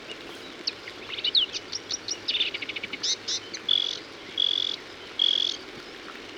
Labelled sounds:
Marsh Warbler (Acrocephalus palustris)
- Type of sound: mimicry/imitation, song
- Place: Le Reposoir, Haute-Savoie, Auvergne-Rhône-Alpes, France
- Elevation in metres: 1600
- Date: 2020-06-10 07:00